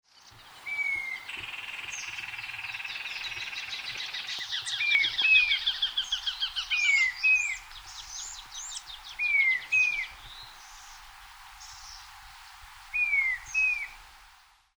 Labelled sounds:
Yellow-billed Cacique (Amblycercus holosericeus)
- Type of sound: Song-female
- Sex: female
- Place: Bogota, Quebrada la Vieja, Colombia
- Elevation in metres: 2900
- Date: 2002-12-12 07:00